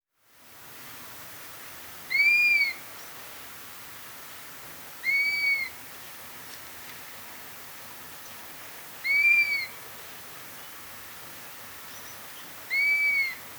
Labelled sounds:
Dusky-capped Flycatcher (Myiarchus tuberculifer)
- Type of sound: call
- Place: Ramsey Canyon, Cochise, Arizona, United States
- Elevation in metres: 1800
- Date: 2022-05-06 09:49